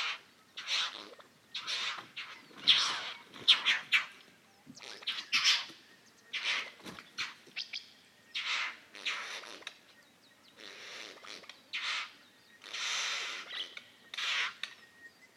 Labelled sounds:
Spotted Bowerbird (Chlamydera maculata)
- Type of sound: call, song
- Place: Bowra Station, near Cunnamulla, Queensland, Australia
- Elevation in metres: 200
- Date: 2015-10-15 08:30
- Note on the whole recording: Two birds at bower with clicking, tapping, buzzing and other calls